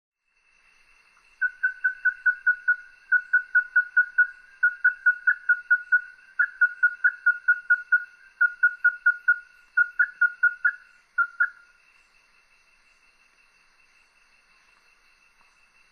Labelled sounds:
Yellow-throated Tinkerbird (Pogoniulus subsulphureus)
- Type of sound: song
- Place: Atewa Range, Sagyimase, Ghana
- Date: 2022-03-11 14:30